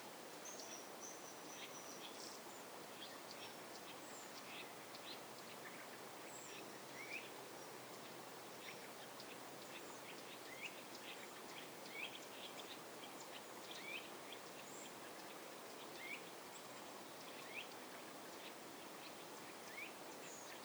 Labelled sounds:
Eurasian Nuthatch (Sitta europaea)
- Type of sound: call